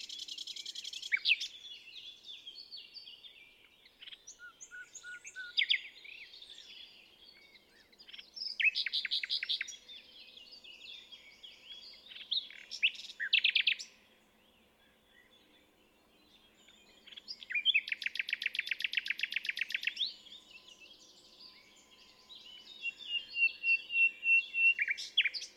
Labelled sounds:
Common Nightingale (Luscinia megarhynchos)
- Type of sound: song